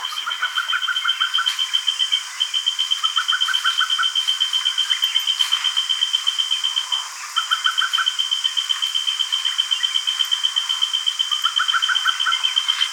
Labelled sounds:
Little Greenbul (Eurillas virens)
- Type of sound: alarm call, call
- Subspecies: erythroptera
- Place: Erunwon (near Ijebu Ode), Ijebu ode, Ogun State, Nigeria
- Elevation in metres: 70
- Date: 2018-01-29 17:00